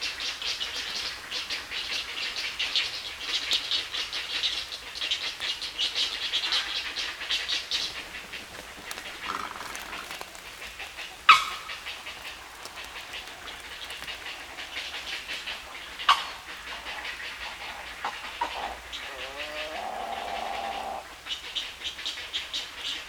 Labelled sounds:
Grey Heron (Ardea cinerea)